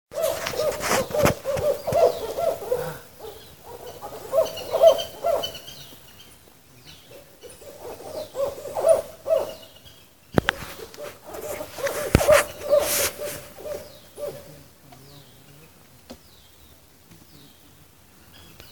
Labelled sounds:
Fulvous Owl (Strix fulvescens)
- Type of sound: call, song
- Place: Parque Regional Municipal (Astillero De San Marcos), San Marcos, Guatemala
- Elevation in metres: 2700
- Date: 2017-12-04 07:00